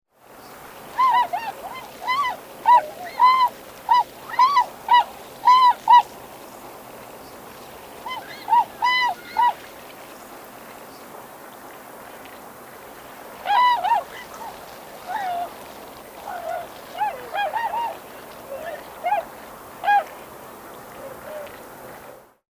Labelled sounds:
Tundra Swan (Cygnus columbianus)
- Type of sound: flight call
- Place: Humboldt Bay National Wildlife Refuge, Humboldt Co., California, United States
- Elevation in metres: 0
- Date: 2017-01-28 15:54
- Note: 15 in flight